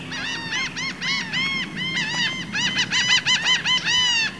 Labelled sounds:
Laughing Gull (Leucophaeus atricilla)
- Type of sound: song
- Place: Cape May County Park, New Jersey, United States
- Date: 1993-05-01